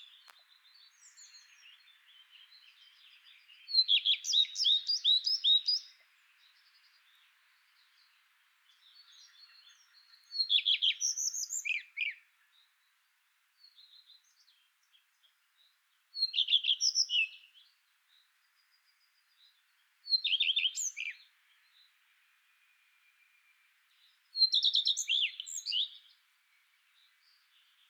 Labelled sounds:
Common Redstart (Phoenicurus phoenicurus)
- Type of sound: song